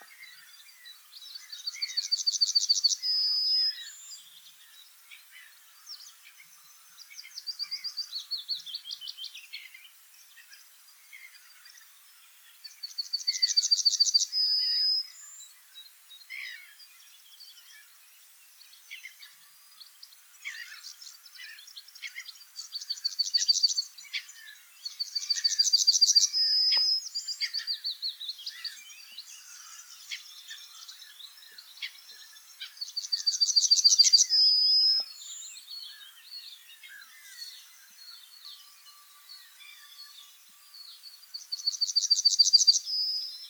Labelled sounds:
Yellowhammer (Emberiza citrinella)
- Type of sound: song
- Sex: male
- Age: adult
- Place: Gmina Chełmiec (near Świniarsko), nowosądecki, Małopolskie, Poland
- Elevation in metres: 280
- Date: 2021-06-17 13:30